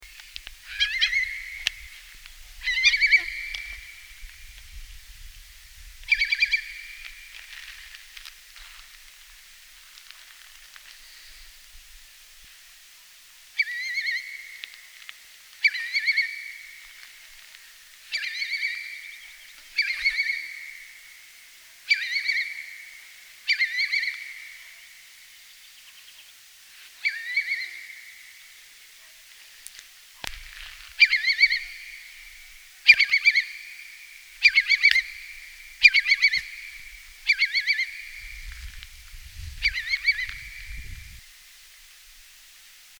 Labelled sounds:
Eurasian Whimbrel (Numenius phaeopus)
- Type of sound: song
- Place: Kuhmo, Kehys-Kainuu, Kainuu, Finland
- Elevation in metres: 180
- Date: 2019-06-18 17:30
- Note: Numenius phaeopus or Numenius arquata ? Registered in Finland, in a wetland